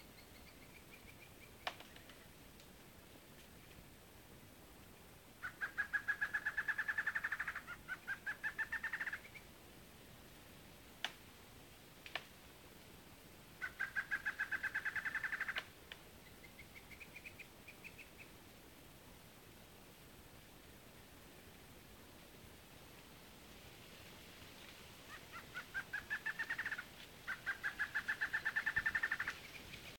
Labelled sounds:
Planalto Slaty Antshrike (Thamnophilus pelzelni)